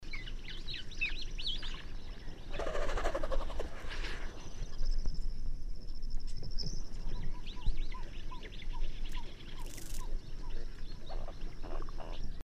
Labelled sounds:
Lesser Scaup (Aythya affinis)
- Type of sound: wingbeats
- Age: adult
- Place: Ruby Lake National Wildlife Refuge, Elko County, Nevada, United States
- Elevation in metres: 1800
- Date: 2018-06-10 10:40
- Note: wingbeats of one flying by at close range